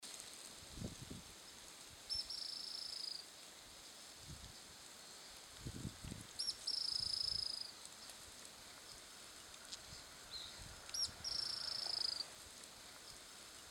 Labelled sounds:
Straneck's Tyrannulet (Serpophaga griseicapilla)
- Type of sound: song
- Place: Itaqui, Rio Grande do Sul, Brazil
- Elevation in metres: 60
- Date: 2013-07-22 14:05